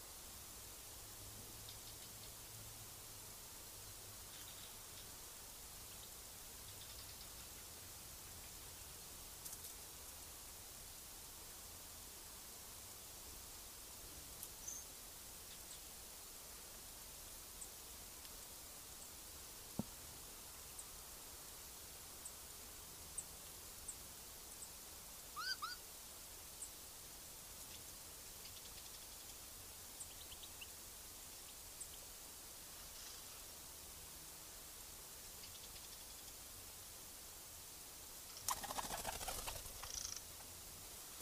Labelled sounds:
Fieldfare (Turdus pilaris)